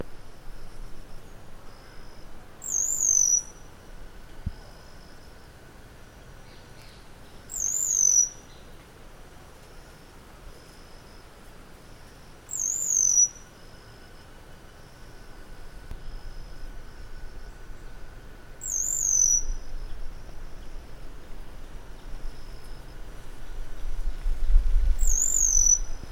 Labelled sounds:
Sulawesi Bush Warbler (Locustella castanea)
- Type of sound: song
- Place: Lore Lindu National Park, Sulawesi, Indonesia
- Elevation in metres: 1900
- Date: 2014-09-20 09:30